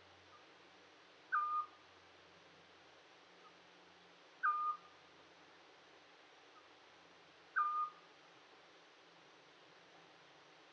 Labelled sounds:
Eurasian Scops Owl (Otus scops)
- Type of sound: song